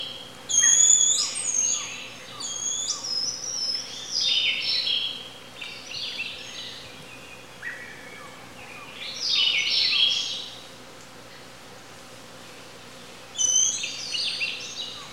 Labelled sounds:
Spot-crowned Woodcreeper (Lepidocolaptes affinis)
- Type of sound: song
- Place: Rancho El Cielo, Tamaulipas, Mexico
- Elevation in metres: 1000
- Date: 2000-06-04 13:00
- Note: ID certainty 100%. (Archiv. tape 103 side B track 6 seq. B)